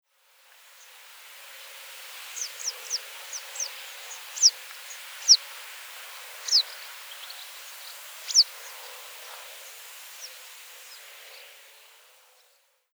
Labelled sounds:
Western Yellow Wagtail (Motacilla flava)
- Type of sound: flight call
- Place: Naturpark Stromberg-Heuchelberg, Baden-Württemberg, Germany
- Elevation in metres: 220
- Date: 2014-08-23
- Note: Calls in low (short distance) flight in windy weather. Resting vagrants. Farmland, noon